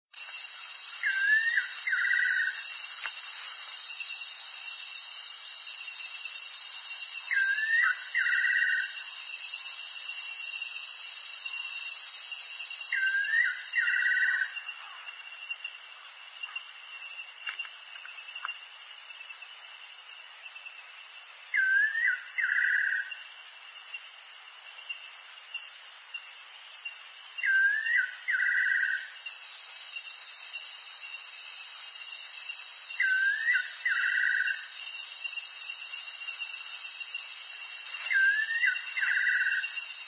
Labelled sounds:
Black-shouldered Nightjar (Caprimulgus nigriscapularis)
- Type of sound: song
- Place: edge of Kakum National Park, Ghana
- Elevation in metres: 100
- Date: 2018-01-20 18:00
- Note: On a road and clearing along the forest border at dusk. Filtered